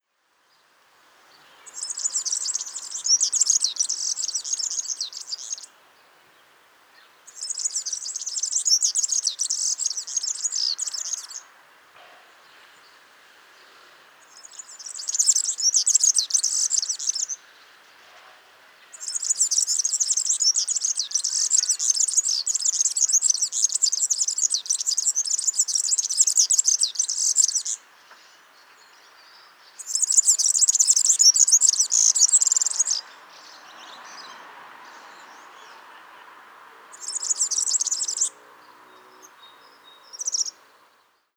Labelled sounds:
European Serin (Serinus serinus)
- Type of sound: song
- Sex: male
- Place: Tartu, Tartu City, Tartu maakond, Estonia
- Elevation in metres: 70
- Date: 2022-05-19 19:00